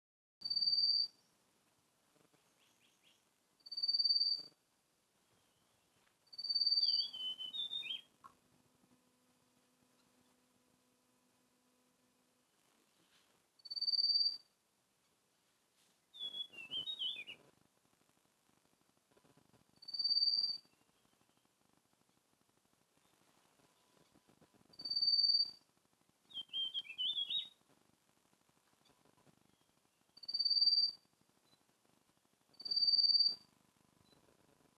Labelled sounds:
Rufous-faced Warbler (Abroscopus albogularis)
- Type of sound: song
- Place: Jiji Township, Nantou County, Taiwan Province, Taiwan
- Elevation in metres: 1300
- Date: 2022-01-04 07:30